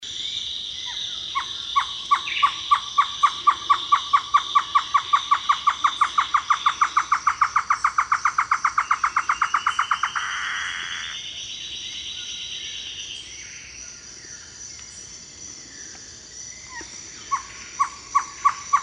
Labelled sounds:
Great Antshrike (Taraba major)
- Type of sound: song
- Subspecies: melanurus
- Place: Reserva Extrativista Alto Juruá. Foz do Tejo, Brazil
- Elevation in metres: 220
- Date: 1999-09-27 07:29